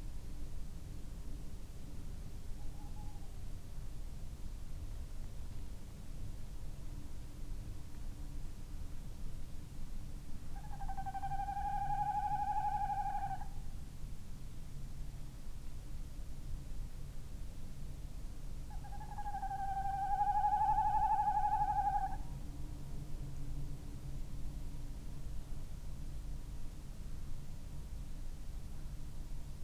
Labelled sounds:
Tawny Owl (Strix aluco)
- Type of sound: call